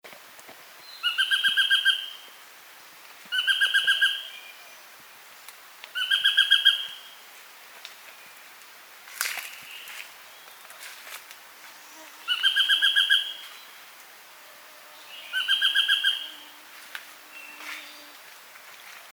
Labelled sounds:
Narino Tapaculo (Scytalopus vicinior)
- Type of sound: call
- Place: Tandayapa Bird Lodge, Pichincha, Ecuador
- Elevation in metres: 1800
- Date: 2017-11-16 16:00
- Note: From undergrowth of mature forest about 30ft away